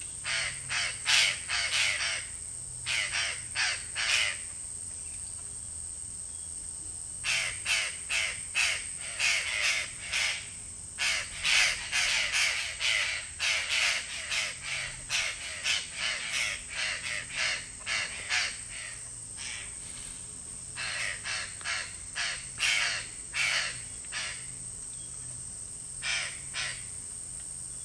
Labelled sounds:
Purplish Jay (Cyanocorax cyanomelas)
- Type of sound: call